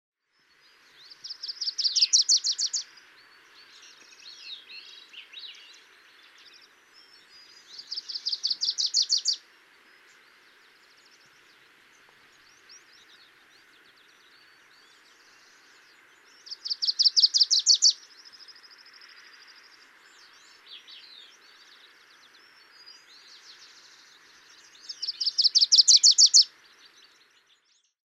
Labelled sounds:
Wilson's Warbler (Cardellina pusilla)
- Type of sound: song
- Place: Teller road, Nome, Alaska, United States
- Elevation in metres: 10
- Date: 2016-06-01 07:00